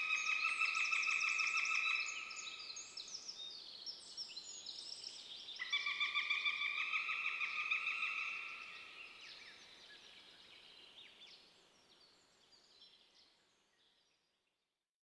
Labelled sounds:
Northern Goshawk (Accipiter gentilis)
- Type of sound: call